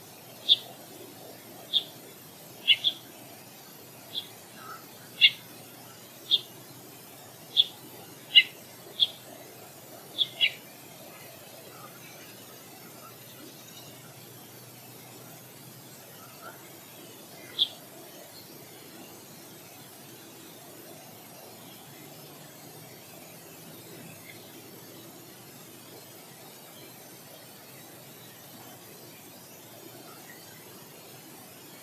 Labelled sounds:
Eurasian Tree Sparrow (Passer montanus)